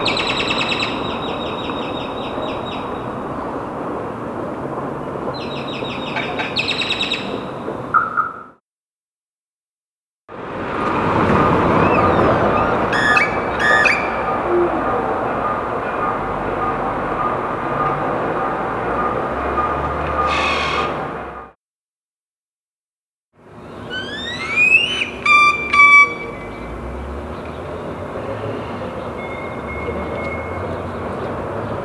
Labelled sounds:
Great-tailed Grackle (Quiscalus mexicanus)